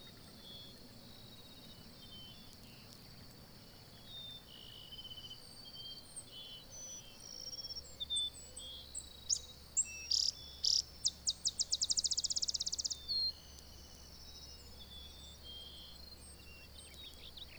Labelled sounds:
Botteri's Sparrow (Peucaea botterii)
- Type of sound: song